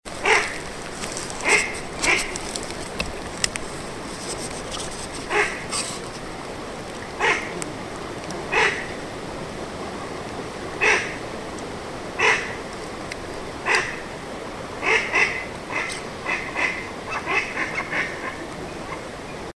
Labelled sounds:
Brazilian Merganser (Mergus octosetaceus)
- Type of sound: call
- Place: Patrocínio, Minas Gerais State, Brazil
- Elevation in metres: 950
- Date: 2009-08-13 10:50